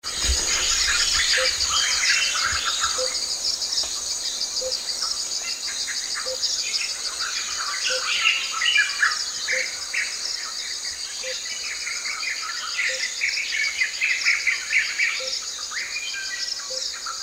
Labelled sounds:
Yellow-billed Barbet (Trachyphonus purpuratus)
- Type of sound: song
- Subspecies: purpuratus
- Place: Lake Barombi Mbo, Cameroon
- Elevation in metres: 700
- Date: 2012-03-28
- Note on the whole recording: singing from upslope in thick forest near canopy level